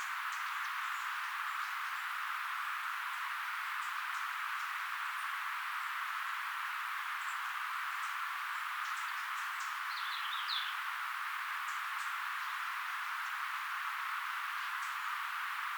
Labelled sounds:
Ashy-throated Bush Tanager (Chlorospingus canigularis)
- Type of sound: song